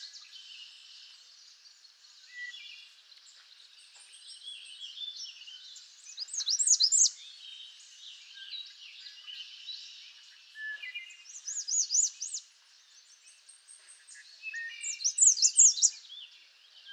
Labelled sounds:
American Redstart (Setophaga ruticilla)
- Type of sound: subsong